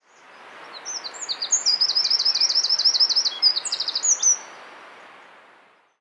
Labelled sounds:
Eurasian Wren (Troglodytes troglodytes)
- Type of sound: song
- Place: Montirat, Tarn, Occitanie, France
- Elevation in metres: 220
- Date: 2017-02-25 18:55